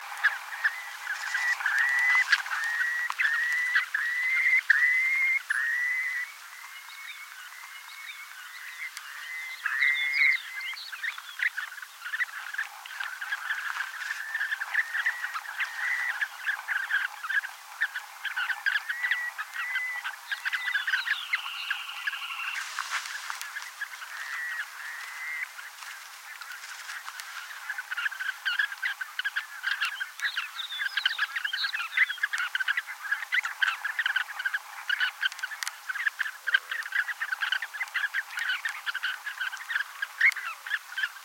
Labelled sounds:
Purple Sandpiper (Calidris maritima)
- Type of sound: call, song
- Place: Adventdalsdeltaet, Longyearbyen, Svalbard, Norway
- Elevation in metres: 0
- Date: 2018-06-10 05:00